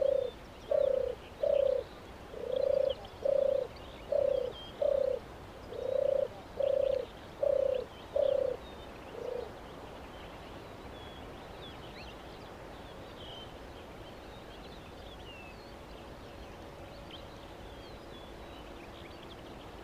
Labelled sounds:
European Turtle Dove (Streptopelia turtur)
- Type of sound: song